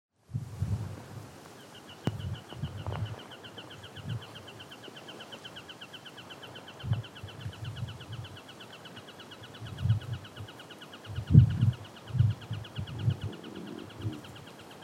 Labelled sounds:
Diademed Tapaculo (Scytalopus schulenbergi)
- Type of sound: song
- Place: Cusco: wet side of Abra Málaga, Peru
- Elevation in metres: 3600
- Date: 2010-08-12 11:30
- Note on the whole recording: After playback of recording from La Paz